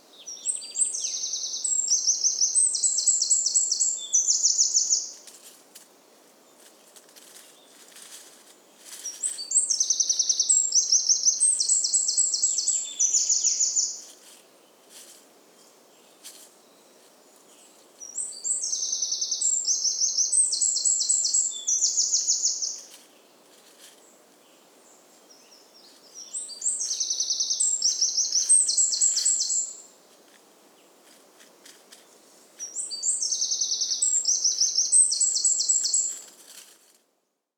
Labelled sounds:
Eurasian Wren (Troglodytes troglodytes)
- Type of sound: song